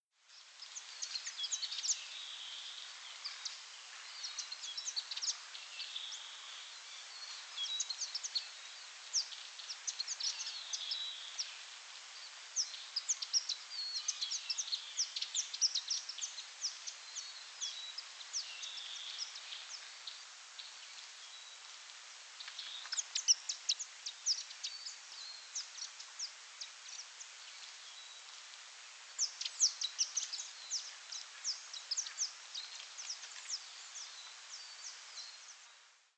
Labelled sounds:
Brown Firefinch (Lagonosticta nitidula)
- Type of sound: alarm call, call, song
- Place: Nambwa Campsite / Island, Zambezi Region, Namibia
- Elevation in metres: 950
- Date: 1999-12-10 07:30
- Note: Brown Firefinch calls are the high-pitched, sharp, single vocalizations (3kHz-8kHz, descending rapidly from start to finish of individual call notes) throughout the recording. What are presumed to be quiet song phrases, recognisable as a repeated series of more or less the same notes, appear at the following intervals: 0:01-0:02, 0:04-0:05, 0:07-0:09, 0:10-0:11, 0:13-0:14, 0:15-0:16, 0:23-0:25 and 0:29-0:31. If these are not song phrases, they may be series of repeated juvenile food-soliciting calls (although such vocalizations are usually harsher sounding). Original recording analogue; converted to digital. Recording modified slightly, using high pass and low pass filtering, as well as slight amplification